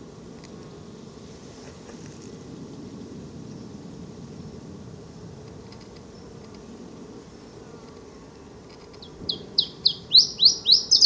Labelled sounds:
Iberian Chiffchaff (Phylloscopus ibericus)
- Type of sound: song